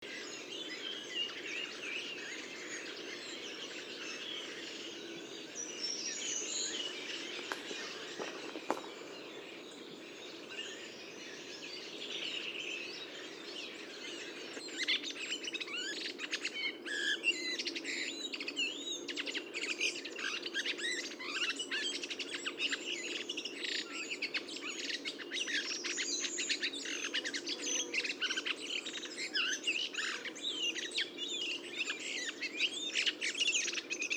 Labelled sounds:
Redwing (Turdus iliacus)
- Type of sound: song
- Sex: male
- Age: adult
- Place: Argelès-sur-Mer, Pyrénées-Orientales, Occitanie, France
- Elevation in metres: 850
- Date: 2020-03-04 10:00